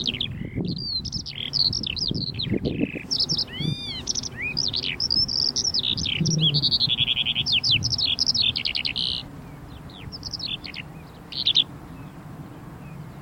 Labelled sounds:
Eurasian Skylark (Alauda arvensis)
- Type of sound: song